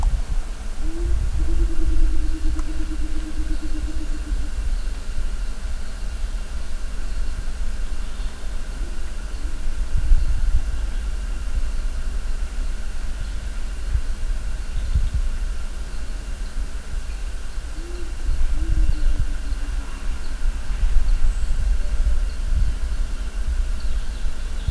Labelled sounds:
Pink-headed Fruit Dove (Ptilinopus porphyreus)
- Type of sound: call
- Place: Gunung Ijen, Indonesia
- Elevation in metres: 1500
- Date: 2016-11-04 09:30
- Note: presumed long or excited call of this sp?